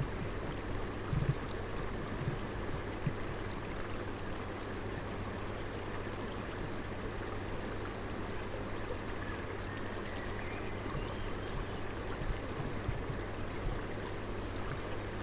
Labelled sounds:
Hazel Grouse (Tetrastes bonasia)
- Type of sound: song